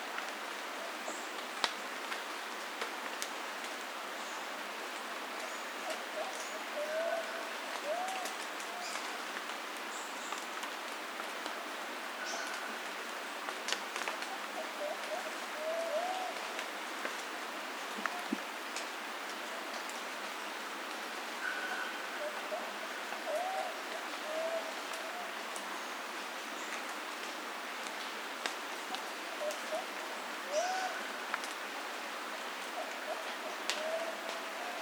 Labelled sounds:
Plumbeous Pigeon (Patagioenas plumbea)